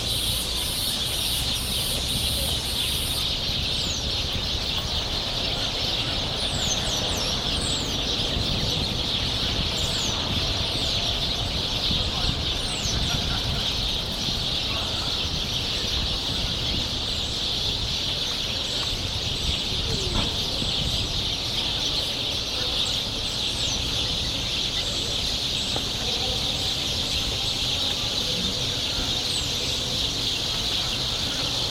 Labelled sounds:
House Sparrow (Passer domesticus)
- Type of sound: call